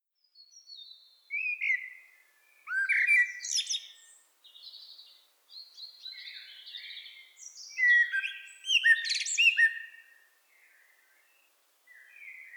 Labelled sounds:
Common Blackbird (Turdus merula)
- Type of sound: dawn song
- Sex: male
- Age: adult
- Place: Essen-Werden, Ruhrgebiet, Nordrhein-Westfalen, Germany
- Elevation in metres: 70
- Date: 2018-04-02 05:51
- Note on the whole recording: 88 - LU18